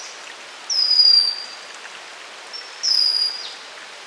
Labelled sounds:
Blue Whistling Thrush (Myophonus caeruleus)
- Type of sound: call
- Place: Peninsular Malaysia (near Tanah Rata), Pahang, Malaysia
- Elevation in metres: 1400
- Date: 1983-01-17 17:40
- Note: One in narrow gully along forest stream near Robinson Falls